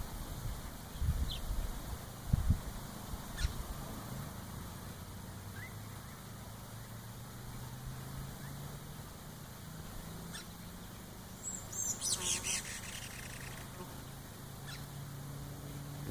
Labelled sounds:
Canyon Towhee (Melozone fusca)
- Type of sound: call